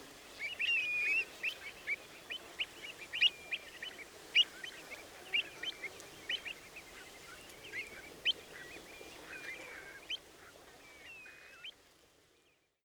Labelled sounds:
Pied Avocet (Recurvirostra avosetta)